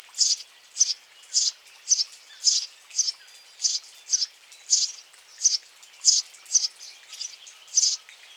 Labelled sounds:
Eurasian Tree Sparrow (Passer montanus)
- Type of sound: begging call
- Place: Wartburgkreis (near Werra-Suhl-Tal), Kassel, Thüringen, Germany
- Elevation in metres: 220
- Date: 2022-06-01 07:00